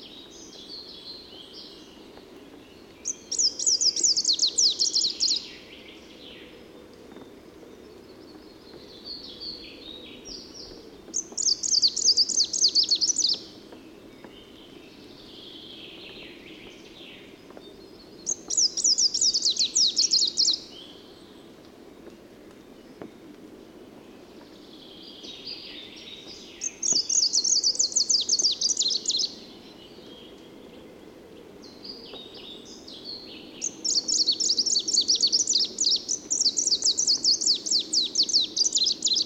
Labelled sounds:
Greenish Warbler (Phylloscopus trochiloides)
- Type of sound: song